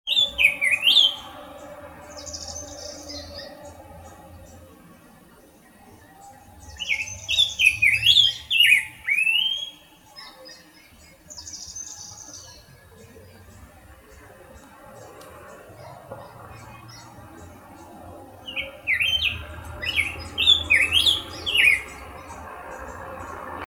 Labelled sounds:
Black-backed Grosbeak (Pheucticus aureoventris)
- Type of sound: song
- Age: adult
- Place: Cajicá, Cajicá, Cundinamarca, Colombia
- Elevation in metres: 2600
- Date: 2020-02-07 09:30
- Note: individuo observado en matorral nativo